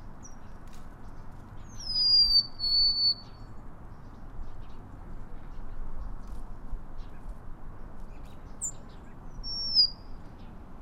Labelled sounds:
Golden-crowned Sparrow (Zonotrichia atricapilla)
- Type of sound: individuals